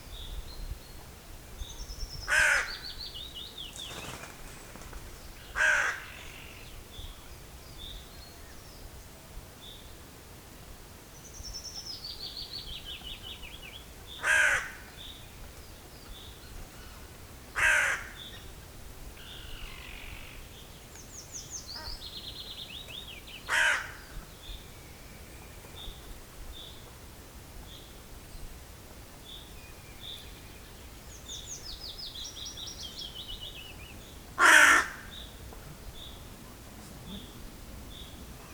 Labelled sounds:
Hooded Crow (Corvus cornix)
- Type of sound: call